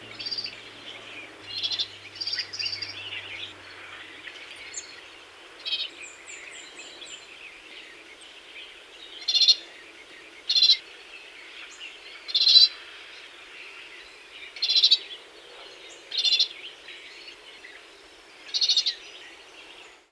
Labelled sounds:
Australasian Grebe (Tachybaptus novaehollandiae)
- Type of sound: call
- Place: Wolli Creek, New South Wales, Australia
- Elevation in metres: 20
- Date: 2017-05-17 16:30
- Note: Two birds present and calling. Adult - non-breeding - with an immature bird